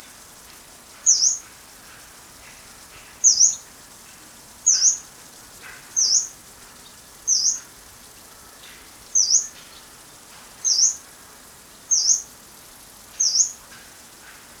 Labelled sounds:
Yellow-browed Warbler (Phylloscopus inornatus)
- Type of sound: call
- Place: Benchakitti Park (near Bangkok), Khlong Toei, Krung Thep Maha Nakhon, Thailand
- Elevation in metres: 0
- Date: 2023-11-29 13:03